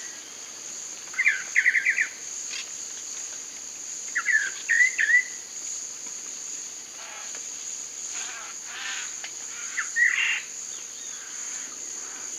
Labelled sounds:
Tropical Mockingbird (Mimus gilvus)
- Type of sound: song